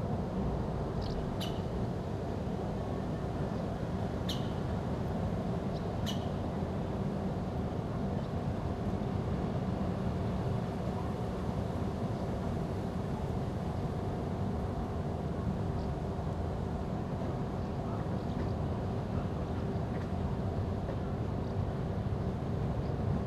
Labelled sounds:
Syrian Woodpecker (Dendrocopos syriacus)
- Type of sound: call
- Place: Instytut Filatova (near Odesa), Odes'ka oblast, Ukraine
- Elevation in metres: 50
- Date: 2023-07-17 16:30